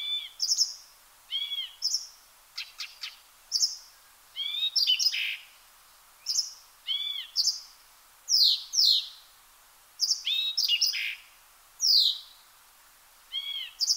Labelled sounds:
Blyth's Reed Warbler (Acrocephalus dumetorum)